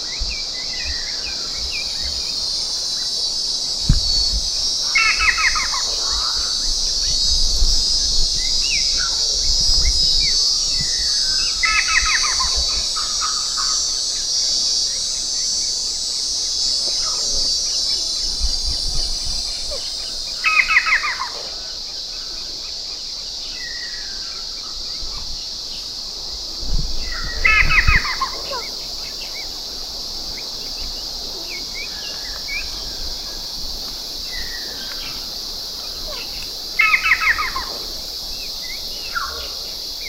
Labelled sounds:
Giant Coua (Coua gigas)
- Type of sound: song